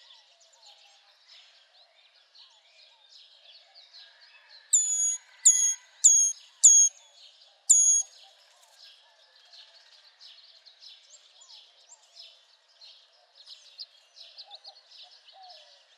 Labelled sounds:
Violet-crowned Hummingbird (Leucolia violiceps)